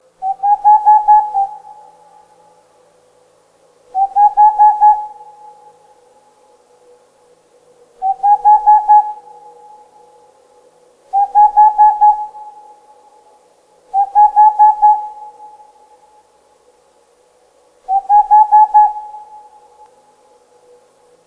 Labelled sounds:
Boreal Owl (Aegolius funereus)
- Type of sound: song
- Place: Sallaajärvi, Jyväskylä, Central Finland, Finland
- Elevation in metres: 160
- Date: 2008-03-11 07:00